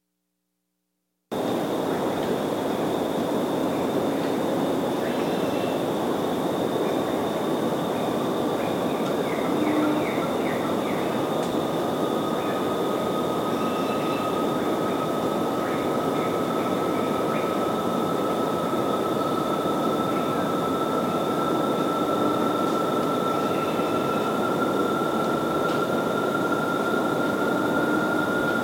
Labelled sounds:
Schwartz's Antthrush (Chamaeza turdina)
- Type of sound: song